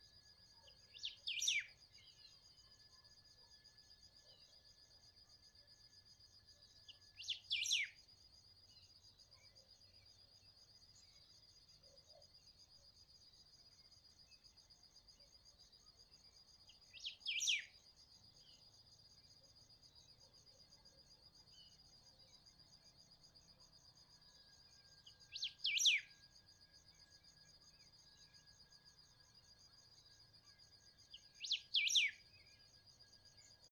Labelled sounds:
Golden-billed Saltator (Saltator aurantiirostris)
- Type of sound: song
- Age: adult
- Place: Colón, Departamento Colón, Entre Ríos, Argentina
- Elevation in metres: 10
- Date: 2020-12-20 20:30